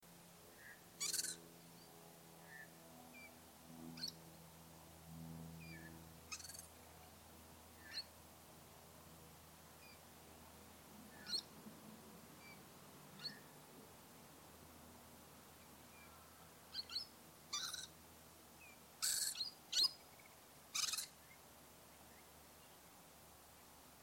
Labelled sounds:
Musk Lorikeet (Glossopsitta concinna)
- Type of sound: aeroplane, traffic
- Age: adult
- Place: Northern Memorial Park (near Glenroy), City of Moreland, Victoria, Australia
- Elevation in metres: 80
- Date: 2022-12-03 12:30
- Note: Two birds making various calls while feeding in a small flowerng eucalypt